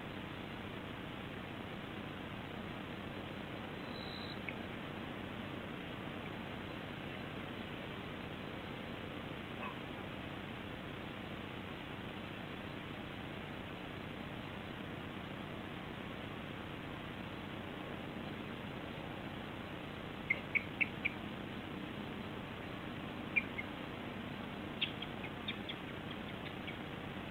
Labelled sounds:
Crested Honey Buzzard (Pernis ptilorhynchus)